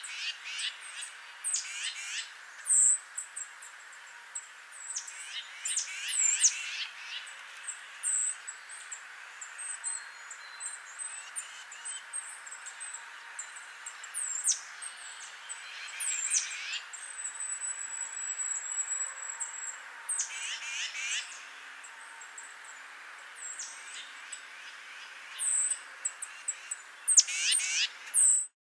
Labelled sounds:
Tufted Titmouse (Baeolophus bicolor)
- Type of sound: call